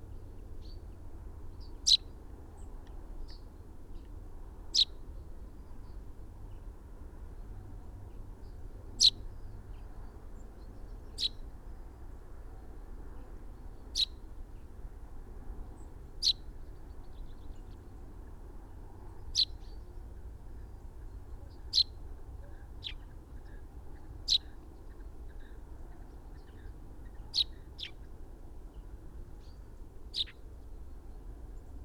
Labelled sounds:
Eurasian Tree Sparrow (Passer montanus)
- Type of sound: call